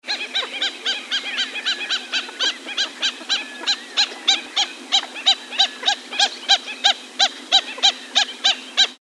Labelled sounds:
White-backed Stilt (Himantopus melanurus)
- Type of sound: song
- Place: Saladillo, Buenos Aires, Argentina